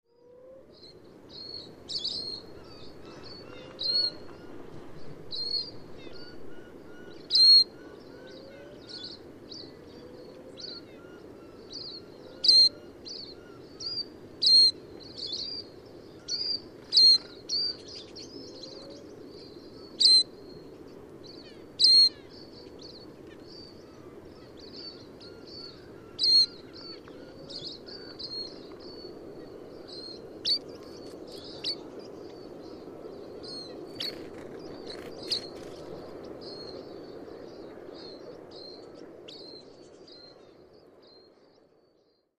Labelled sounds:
Silvereye (Zosterops lateralis)
- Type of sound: cals
- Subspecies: chloronotus
- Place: Golf Course, Rottnest Island, Australia
- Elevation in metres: 3
- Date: 2012-05-05 17:10
- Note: Same birds as XC 107809.Flock foraging in treetop. Recording equipment: Telinga Pro 7 Dat Mic, Sound Devices 702